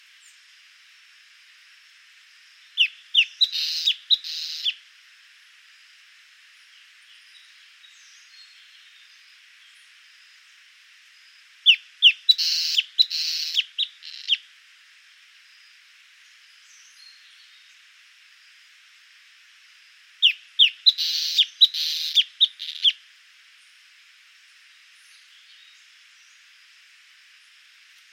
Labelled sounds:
Santa Marta Antbird (Drymophila hellmayri)
- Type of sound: song
- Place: Below RNA El Dorado, Sierra de Santa Marta, Magdalena, Colombia
- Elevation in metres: 1400
- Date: 2016-12-12 10:00